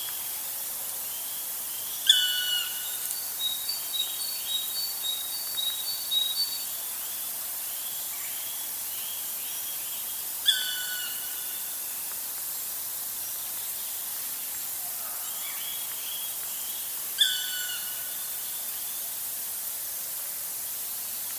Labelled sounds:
Black Woodpecker (Dryocopus martius)